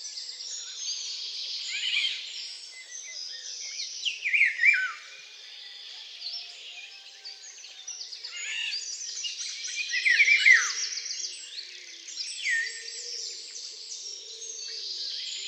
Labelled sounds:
Eurasian Golden Oriole (Oriolus oriolus)